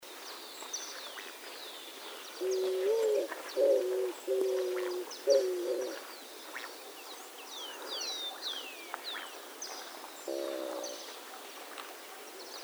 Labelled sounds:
Eared Dove (Zenaida auriculata)
- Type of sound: song, growl, wing sounds
- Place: Lomas de Lachay, Lima, Peru
- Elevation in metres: 450
- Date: 2012-06-16 10:50
- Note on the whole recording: Natural songs from a bird perched on a rock upslope. As I approached, it flew, performing the stiff-winged coasting flight (flapping audible at takeoff) after which it landed in a nearby tree